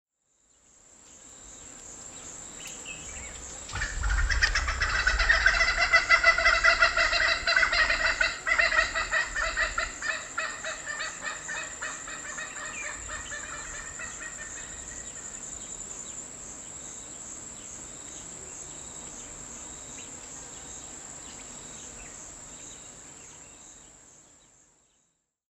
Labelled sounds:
Red-necked Spurfowl (Pternistis afer)
- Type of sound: alarm call
- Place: Kafue National Park, Zambia
- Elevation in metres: 1100
- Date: 2023-08-26 17:00